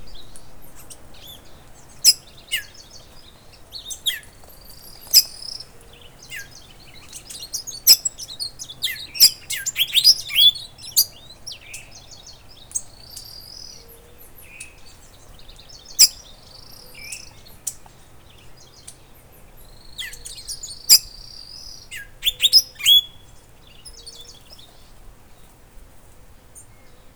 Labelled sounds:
Olivaceous Saltator (Saltator olivascens)
- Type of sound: song
- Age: adult
- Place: Taratara, Venezuela
- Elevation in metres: 40
- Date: 2023-03-15 08:00